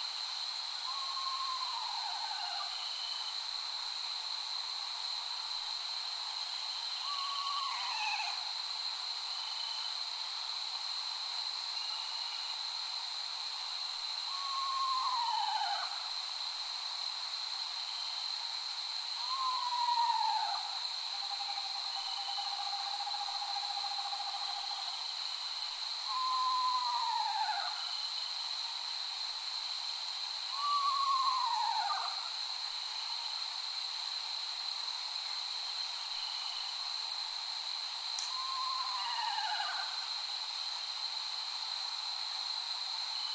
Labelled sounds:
Eastern Screech Owl (Megascops asio)
- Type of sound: song